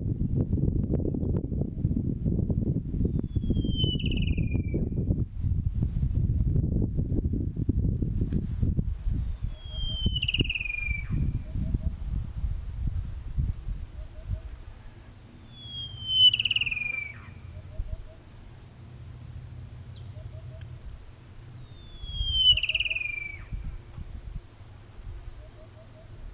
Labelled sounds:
African Rock Pipit (Anthus crenatus)
- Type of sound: song